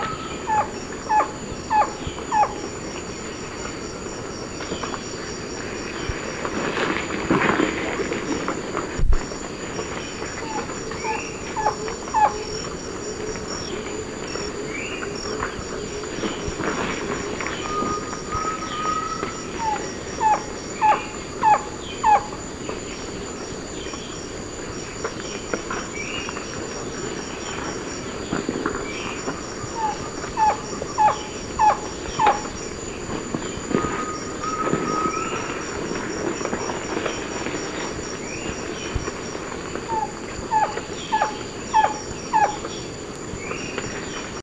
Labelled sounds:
White-lored Antpitta (Hylopezus fulviventris)
- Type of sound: song